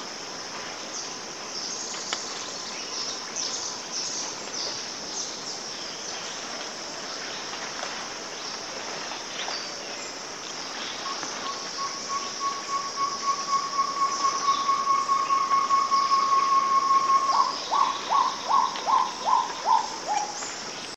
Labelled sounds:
Short-tailed Antthrush (Chamaeza campanisona)
- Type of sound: song